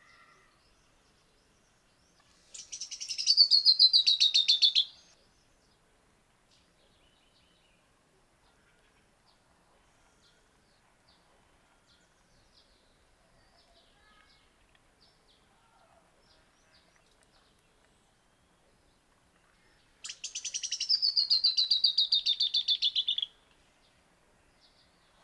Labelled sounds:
Russet-mantled Softtail (Thripophaga berlepschi)
- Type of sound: song